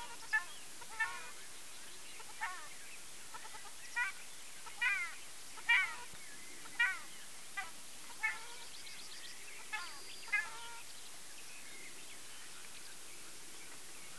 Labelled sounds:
Ruddy Shelduck (Tadorna ferruginea)